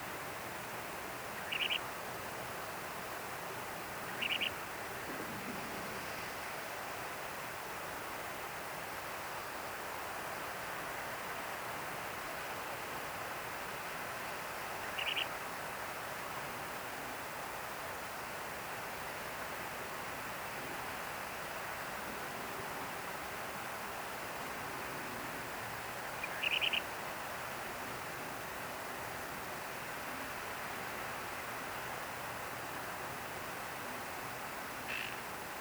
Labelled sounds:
Kentish Plover (Charadrius alexandrinus)
- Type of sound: song